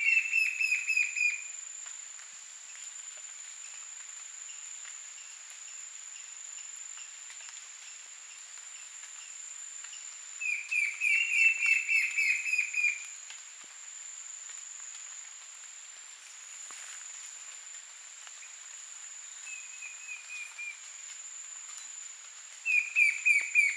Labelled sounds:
Fringe-backed Fire-eye (Pyriglena atra)
- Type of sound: song